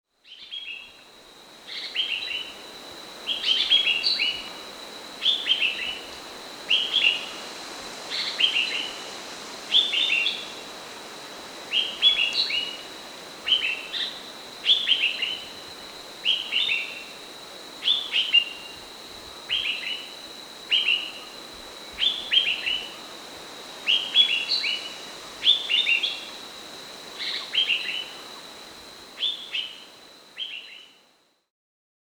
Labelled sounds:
Ashy Bulbul (Hemixos flavala)
- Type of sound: song
- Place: Deo Nui San, Vietnam
- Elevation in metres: 1300